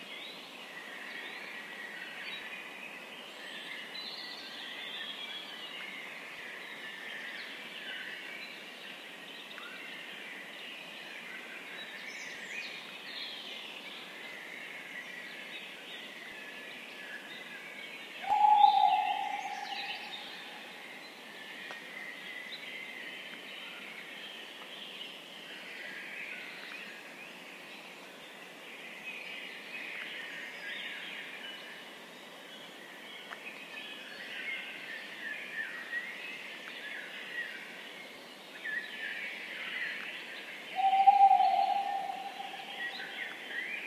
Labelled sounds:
Tawny Owl (Strix aluco)
- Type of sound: song